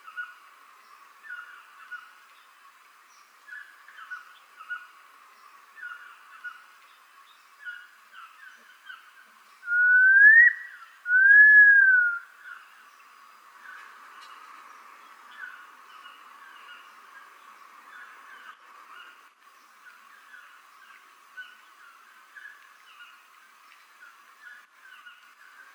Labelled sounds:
Barred Puffbird (Nystalus radiatus)
- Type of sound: song